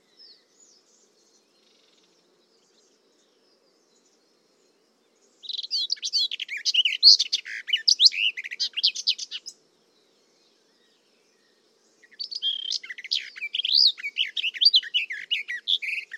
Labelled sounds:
Garden Warbler (Sylvia borin)